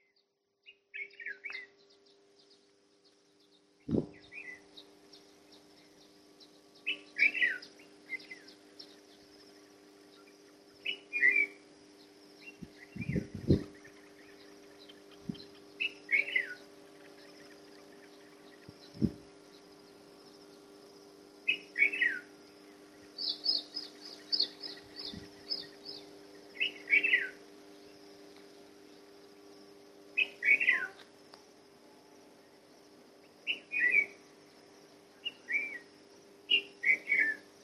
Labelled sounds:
Red-vented Bulbul (Pycnonotus cafer)
- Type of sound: call, song
- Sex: female, male
- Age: juvenile
- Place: Bhusawal, Jalgaon, Maharashtra, India
- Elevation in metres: 220
- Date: 2016-09-06